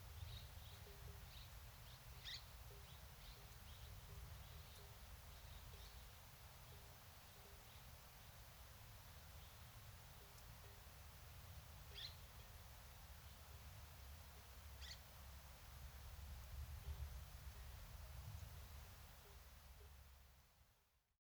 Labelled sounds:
Red-rumped Swallow (Cecropis daurica)
- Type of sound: flight call